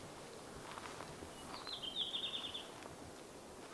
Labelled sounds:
Red-flanked Bluetail (Tarsiger cyanurus)
- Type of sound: song
- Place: Bogdain Khid, Bayanzurkh, Ulaanbaatar, Mongolia
- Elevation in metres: 1700
- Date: 2023-05-22 05:30